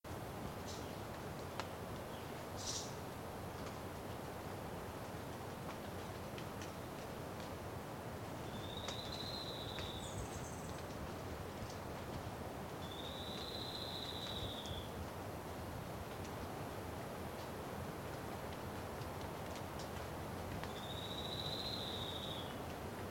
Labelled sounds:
Slaty-crowned Antpitta (Grallaricula nana)
- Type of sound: song
- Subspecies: occidentalis
- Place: Alto río Yurayaco, La Esmeralda, San José de la Fragua, Caquetá, Colombia
- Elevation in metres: 1000
- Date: 2000-09-03